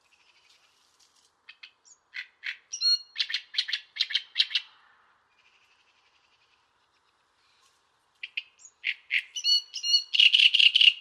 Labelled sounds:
Great Reed Warbler (Acrocephalus arundinaceus)
- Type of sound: song